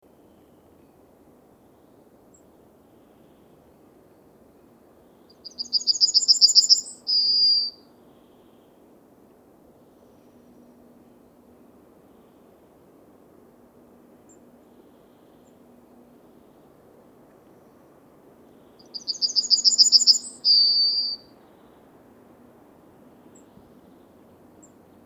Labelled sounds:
Yellowhammer (Emberiza citrinella)
- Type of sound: song
- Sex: male
- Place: Stange, Hedmark, Norway
- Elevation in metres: 150
- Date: 2017-03-21 10:00